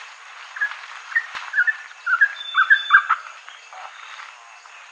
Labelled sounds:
Western Nicator (Nicator chloris)
- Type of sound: song
- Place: Antwikwaa, Ghana
- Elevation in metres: 150
- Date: 2012-03-11 8:05